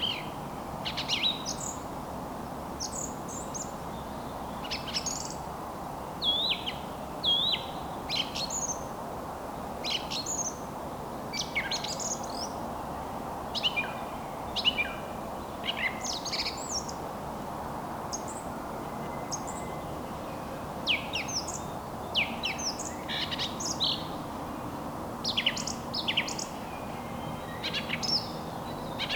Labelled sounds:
Song Thrush (Turdus philomelos)
- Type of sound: song